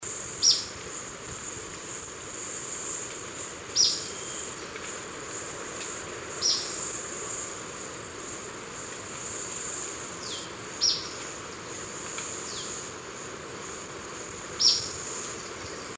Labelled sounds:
Ornate Flycatcher (Myiotriccus ornatus)
- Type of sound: call
- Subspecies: phoenicurus
- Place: Napo: km 11.6 Narupa-Loreto road, Ecuador
- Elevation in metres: 1350
- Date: 1992-10-11 08:30